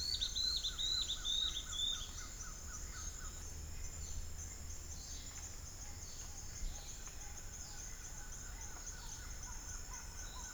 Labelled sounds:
Spotted Antbird (Hylophylax naevioides)
- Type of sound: song